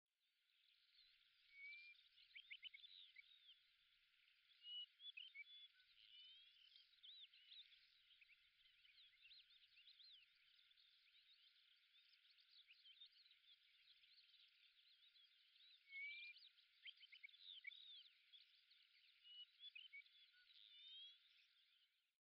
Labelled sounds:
Dupont's Lark (Chersophilus duponti)
- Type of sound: song
- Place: Timoneda d'Alfés, Lleida, Catalonia, Spain
- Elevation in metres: 190
- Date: 2022-04-01 06:00
- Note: three singing sequences